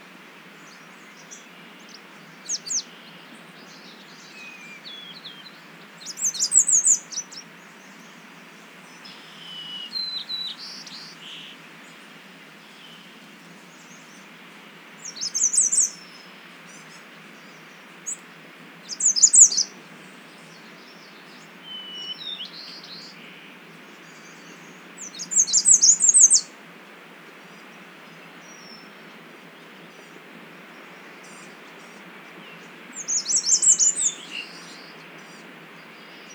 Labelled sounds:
American Redstart (Setophaga ruticilla)
- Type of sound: song